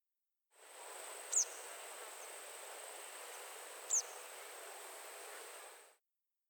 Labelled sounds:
Eastern Yellow Wagtail (Motacilla tschutschensis)
- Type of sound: flight call
- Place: Ewang, Suli, Indonesia
- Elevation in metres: 50
- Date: 2019-01-07 10:00